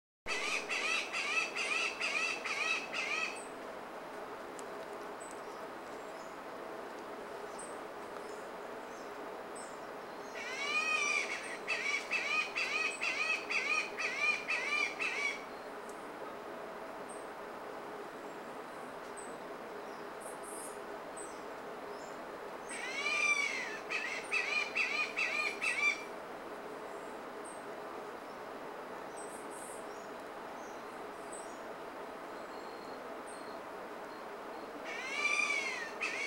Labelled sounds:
White-tailed Hawk (Geranoaetus albicaudatus)
- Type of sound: call
- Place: Jardín, Antioquia, Colombia
- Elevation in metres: 2250
- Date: 2015-05-17 03:30
- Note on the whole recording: Individuo en nido activo, el segundo individuo se encuentra cerca